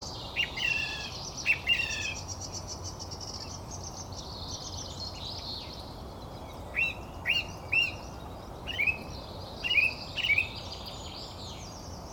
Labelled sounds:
Song Thrush (Turdus philomelos)
- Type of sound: song
- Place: Oxford Island, Lough Neagh, Co. Armagh, Northern Ireland, United Kingdom
- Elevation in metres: 10
- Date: 2022-05-16 10:00